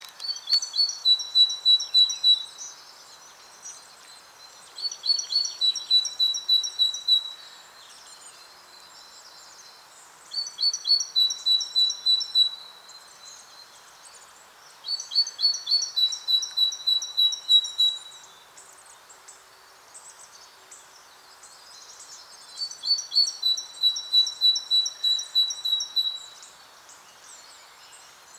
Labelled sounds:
Great Tit (Parus major)
- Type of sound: song
- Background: Hawfinch (Coccothraustes coccothraustes)
- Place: Hesse (near Frankfurt am Main), Darmstadt, Hessen, Germany
- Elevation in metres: 140
- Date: 2017-02-19 11:00
- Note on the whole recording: I could not see if one or two birds were singing here. high pass filter used